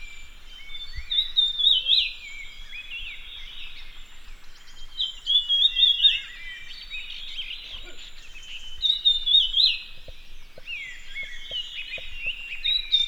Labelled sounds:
Rusty-capped Fulvetta (Schoeniparus dubius)
- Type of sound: song